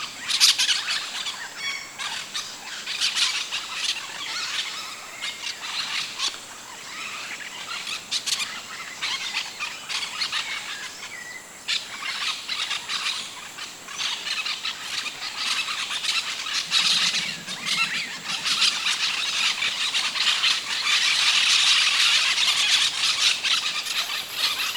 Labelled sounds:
Brown-throated Parakeet (Eupsittula pertinax)
- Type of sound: song